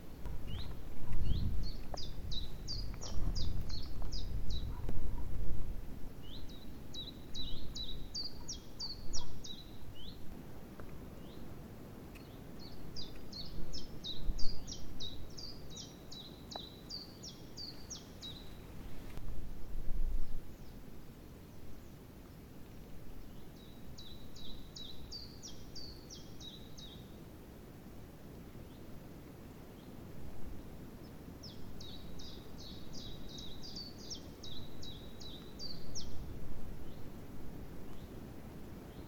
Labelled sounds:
Common Chiffchaff (Phylloscopus collybita)